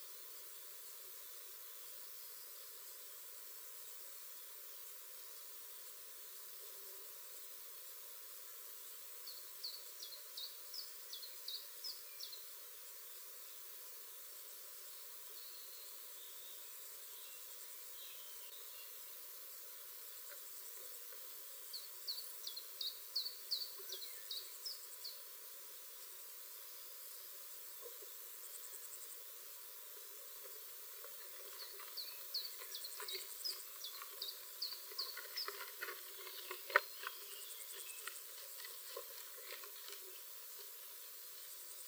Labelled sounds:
Common Chiffchaff (Phylloscopus collybita)